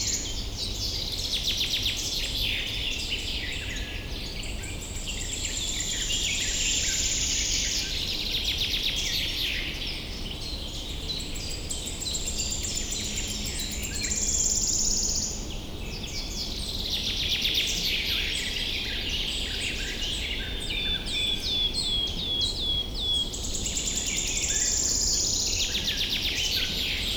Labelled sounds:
Wood Warbler (Phylloscopus sibilatrix)
- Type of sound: song